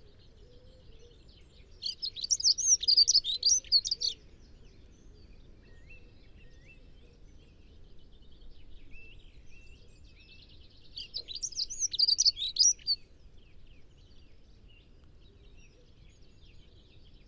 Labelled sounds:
Dunnock (Prunella modularis)
- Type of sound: song